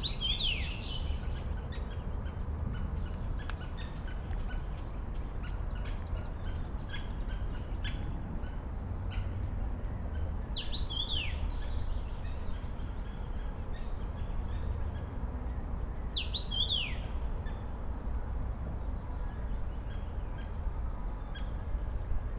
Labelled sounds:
Common Rosefinch (Carpodacus erythrinus)
- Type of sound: song